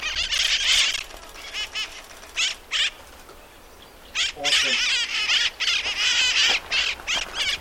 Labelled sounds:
Red-masked Parakeet (Psittacara erythrogenys)
- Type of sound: flight call
- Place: Refugio de Vida Silvestre, Laquipampa, Peru
- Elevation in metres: 950
- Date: 2014-05-13 07:00